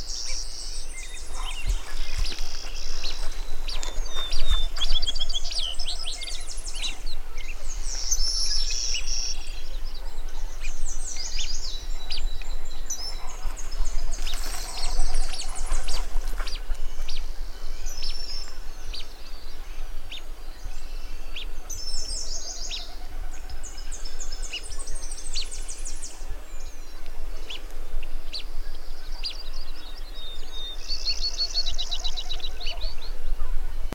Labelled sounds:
Blåvingeand (Anas discors)
- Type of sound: call